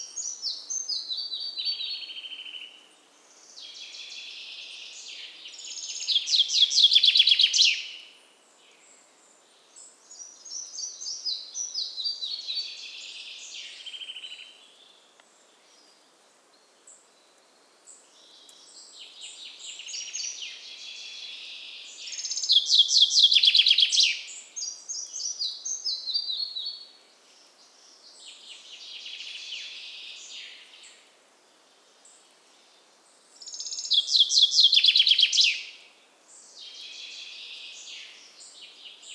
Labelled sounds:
Common Chaffinch (Fringilla coelebs)
- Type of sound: song